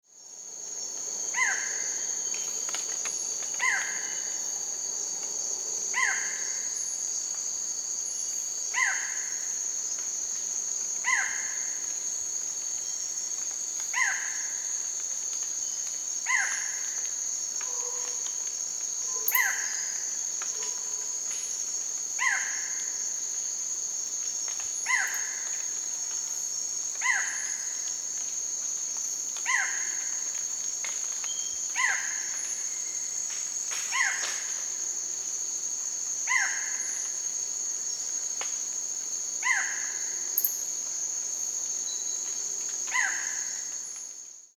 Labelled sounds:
Barred Forest Falcon (Micrastur ruficollis)
- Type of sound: call
- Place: Régina, montagne tortue, French Guiana
- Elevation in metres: 50
- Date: 2010-09-08